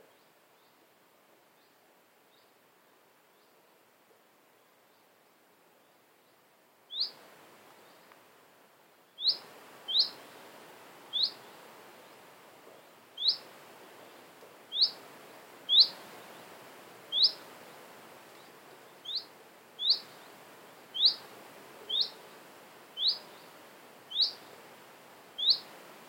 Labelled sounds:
Common Chiffchaff (Phylloscopus collybita)
- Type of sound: call